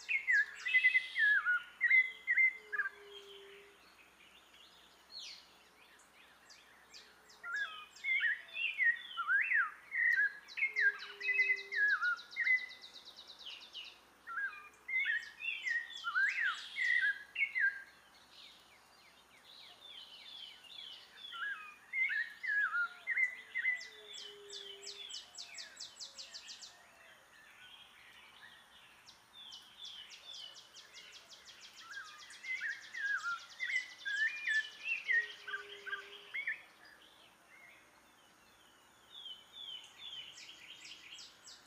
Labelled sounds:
Clay-colored Thrush (Turdus grayi)
- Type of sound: song